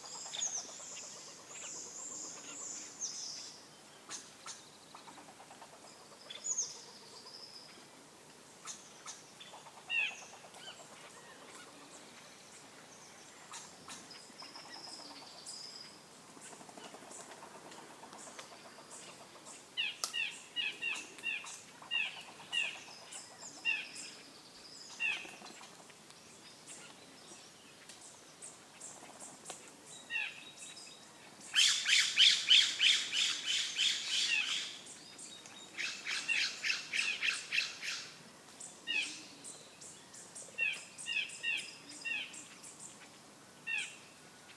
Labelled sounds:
California Scrub Jay (Aphelocoma californica)
- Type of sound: call